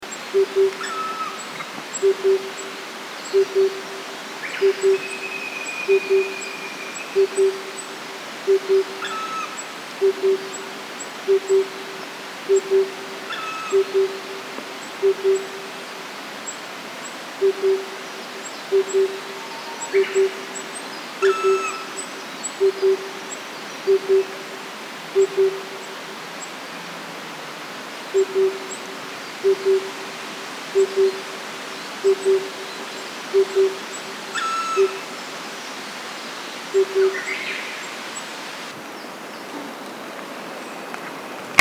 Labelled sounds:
Black Woodpecker (Dryocopus martius)
- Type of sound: call
- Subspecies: martius
- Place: Sekihoku Pass, Kitami, Hokkaido Prefecture, Japan
- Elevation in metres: 1000
- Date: 2013-06-22 12:05
- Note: [unfortunately the Oriental Cuckoo rather drowns out the woodpecker] Seen in flight briefly, but sex not determined